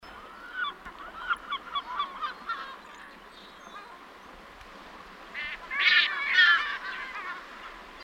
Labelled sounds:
Lesser Black-backed Gull (Larus fuscus)
- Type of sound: song
- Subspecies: heuglini
- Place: Morjim Beach, North Goa, Goa, India
- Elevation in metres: 0
- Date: 2015-10-04 10:00